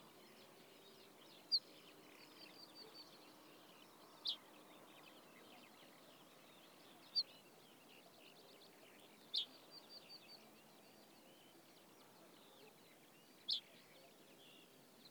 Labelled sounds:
Ortolan Bunting (Emberiza hortulana)
- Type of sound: call
- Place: Bessaparski Hills, Pazardzhik, Bulgaria
- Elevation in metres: 330
- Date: 2022-05-06 08:35